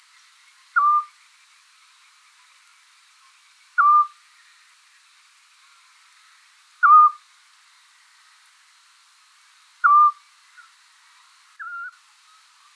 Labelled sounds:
Eurasian Scops Owl (Otus scops)
- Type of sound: song
- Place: Magliano in Toscana, Provincia di Grosseto, Toscana, Italy
- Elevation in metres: 130
- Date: 2007-04-25 21:30